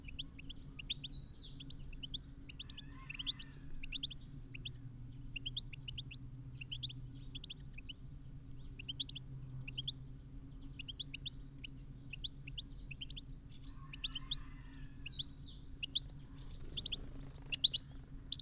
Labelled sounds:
European Goldfinch (Carduelis carduelis)
- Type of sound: call, flight call
- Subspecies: britannica
- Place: Ryedale District (near West Heslerton), North Yorkshire, England, United Kingdom
- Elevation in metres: 170
- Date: 2016-04-04 06:24
- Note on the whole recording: Goldfinch calls ... not filtered ... parabolic ... background noise